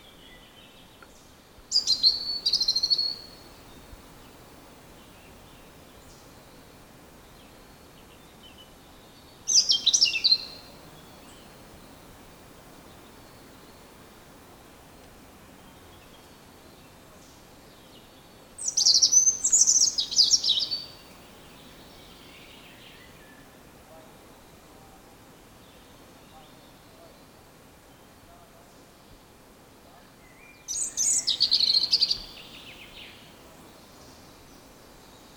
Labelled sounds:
European Robin (Erithacus rubecula)
- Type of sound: song
- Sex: male
- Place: Gornja Studena, mountains, Nišavski okrug, Serbia
- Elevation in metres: 700
- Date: 2017-06-14 13:30
- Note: There were several males. forest in mountain